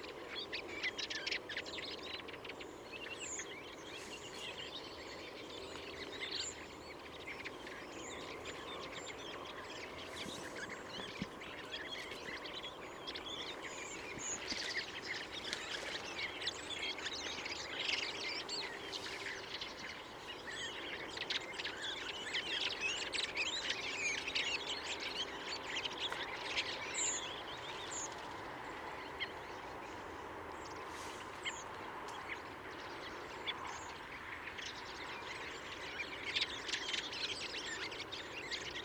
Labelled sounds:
Redwing (Turdus iliacus)